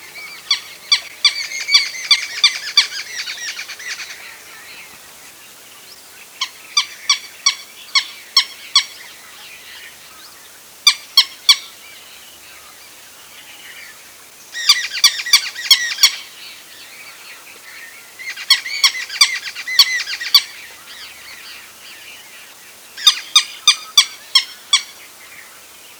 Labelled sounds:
Red-wattled Lapwing (Vanellus indicus)
- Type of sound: call